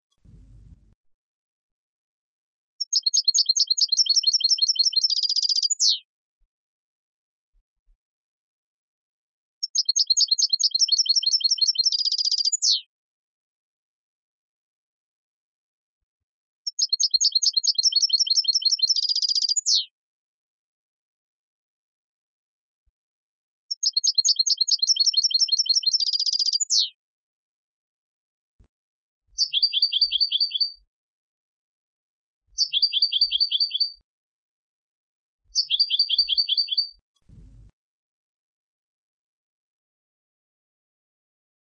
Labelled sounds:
European Goldfinch (Carduelis carduelis)
- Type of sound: song